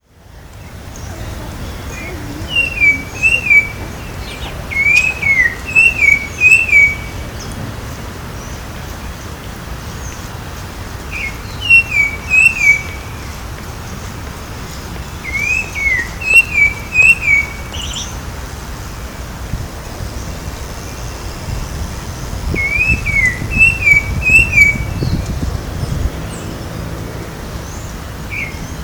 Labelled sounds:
Rufous-bellied Thrush (Turdus rufiventris)
- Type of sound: song
- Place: Ibirapuera Park, São Paulo city, São Paulo State, Brazil
- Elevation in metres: 750
- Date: 2012-10-09 09:00